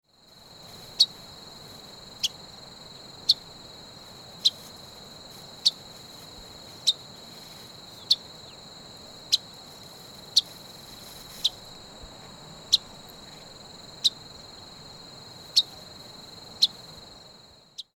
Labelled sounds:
Rufous-collared Sparrow (Zonotrichia capensis)
- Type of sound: call
- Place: cerro roraima base camp, Bolivar, Venezuela
- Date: 2010-11-22